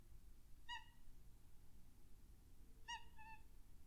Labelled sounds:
Eurasian Coot (Fulica atra)
- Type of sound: nocturnal flight call
- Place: Great Britain (near Dinnington), South Yorkshire, England, United Kingdom
- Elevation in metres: 110
- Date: 2020-04-26 01:30